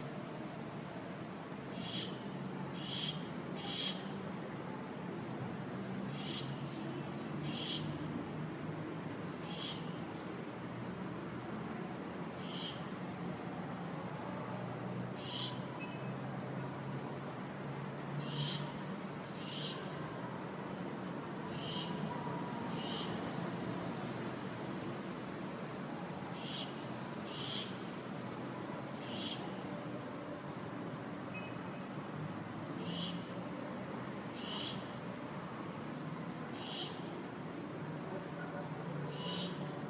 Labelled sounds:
American Barn Owl (Tyto furcata)
- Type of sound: song